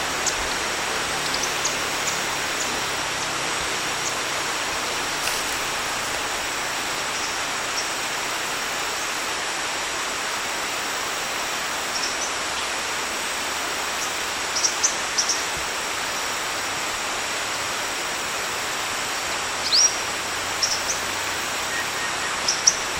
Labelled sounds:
Olive-backed Sunbird (Cinnyris jugularis)
- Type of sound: call
- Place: Lolayan, Bolaang Mongondow, North Sulawesi, Indonesia
- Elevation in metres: 300
- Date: 2013-09-23 11:00